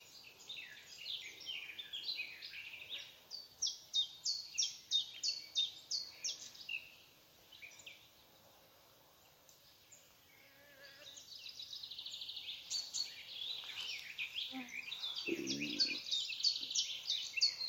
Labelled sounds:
Common Chiffchaff (Phylloscopus collybita)
- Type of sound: song
- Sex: male
- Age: adult
- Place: Lindholmen, Sweden
- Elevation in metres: 30
- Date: 2023-06-07 10:00